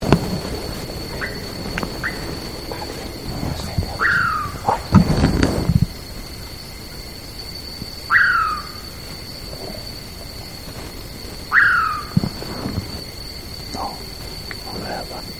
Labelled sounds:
Ocellated Poorwill (Nyctiphrynus ocellatus)
- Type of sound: call
- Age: adult
- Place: Goiânia, Brazil
- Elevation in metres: 860
- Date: 2023-02-04 04:30
- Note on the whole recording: 4 e 30 da manha - Com Prof. Jayrson Oliveira - Floresta Semedecidua com grotas cercada por cerradão - Tres indivíduos vocalizando - Madrugada de Lua Cheia. Parque estadual Altamiro de Moura Pacheco, trilha do Tamanduá